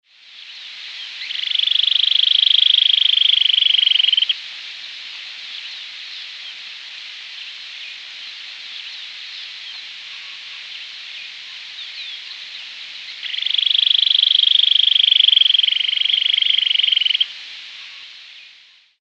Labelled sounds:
Patagonian Canastero (Pseudasthenes patagonica)
- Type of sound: song
- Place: Puerto Madryn, Chubut, Argentina
- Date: 2003-11-29